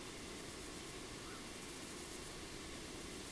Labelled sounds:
Black-crowned Night Heron (Nycticorax nycticorax)
- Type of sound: nocturnal flight call
- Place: EIN Alta Garrotxa - Collada Fonda, Spain
- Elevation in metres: 1300
- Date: 2020-08-24 01:32